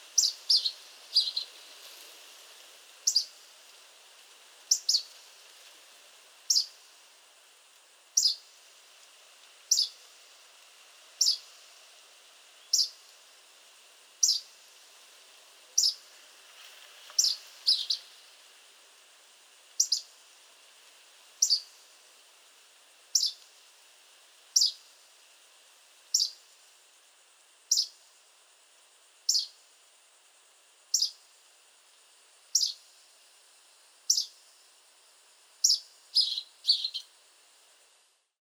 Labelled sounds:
Northern Cardinal (Cardinalis cardinalis)
- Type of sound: call